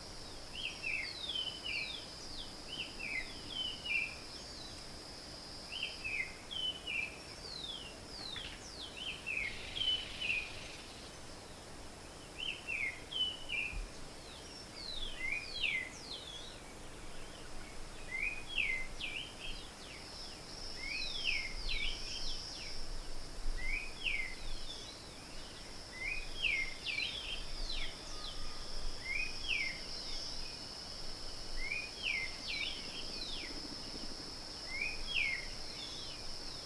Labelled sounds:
Great Thrush (Turdus fuscater)